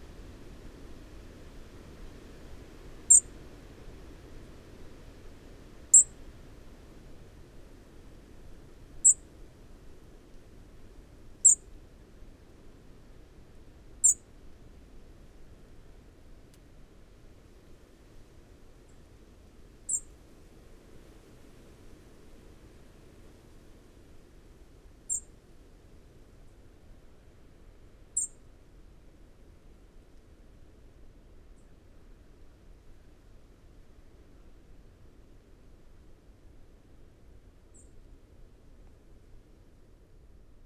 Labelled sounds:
European Robin (Erithacus rubecula)
- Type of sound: call